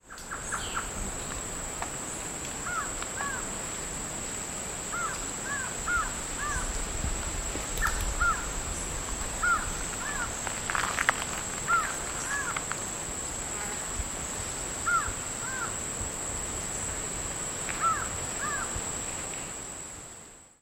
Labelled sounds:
Northern Slaty Antshrike (Thamnophilus punctatus)
- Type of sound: call
- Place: Rio Grande forest reserve, Bolívar, Venezuela
- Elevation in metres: 160
- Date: 2010-05-05 00:00